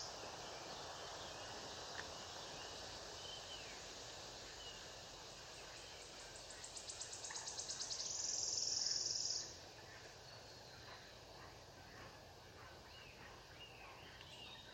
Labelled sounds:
Wood Warbler (Phylloscopus sibilatrix)
- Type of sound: song